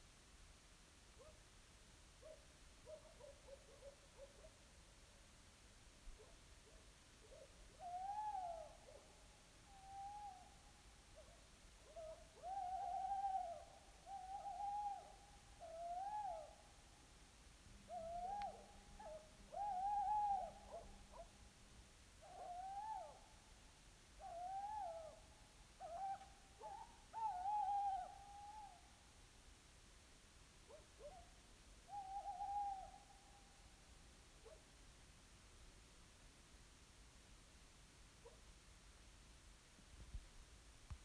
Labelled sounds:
Tawny Owl (Strix aluco)